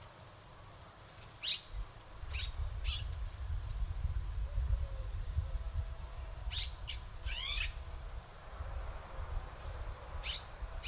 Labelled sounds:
Red-rumped Swallow (Cecropis daurica)